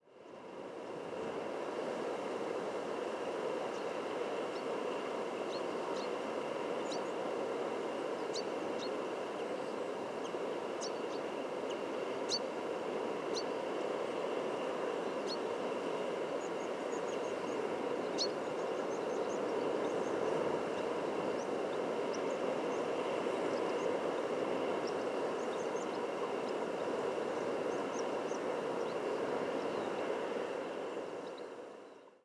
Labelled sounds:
Common Chaffinch (Fringilla coelebs)
- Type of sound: call, flight call
- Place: Landsort, Nynäshamn Municipality, Stockholms län, Sweden
- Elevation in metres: 10
- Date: 2023-10-01 07:30